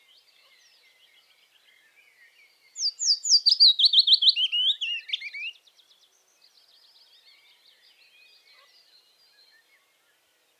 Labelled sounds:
Willow Warbler (Phylloscopus trochilus)
- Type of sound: song
- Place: Kalmthout, Antwerpen, Vlaanderen, Belgium
- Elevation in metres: 20
- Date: 2020-04-25 00:00